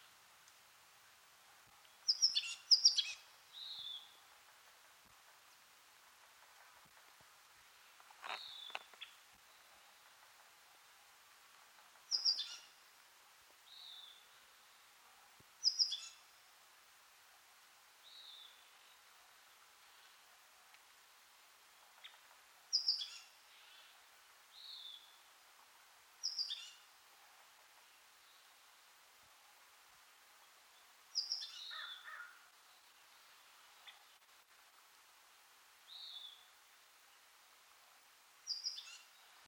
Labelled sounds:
Oak Titmouse (Baeolophus inornatus)
- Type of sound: call